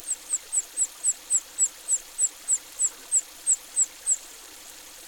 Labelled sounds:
Masked Mountain Tanager (Tephrophilus wetmorei)
- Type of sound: Song
- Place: Morona-Santiago: upper Gualaceo-Limón road, Ecuador
- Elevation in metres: 3100
- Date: 2011-01-01